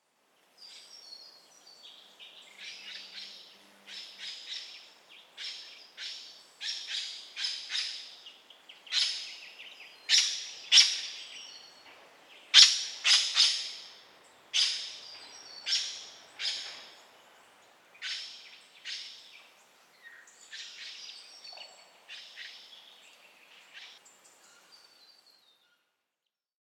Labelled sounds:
Australian King Parrot (Alisterus scapularis)
- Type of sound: flight call
- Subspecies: scapularis
- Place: Barcoongere State Forest, New South Wales, Australia
- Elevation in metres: 60
- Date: 2015-10-17 08:30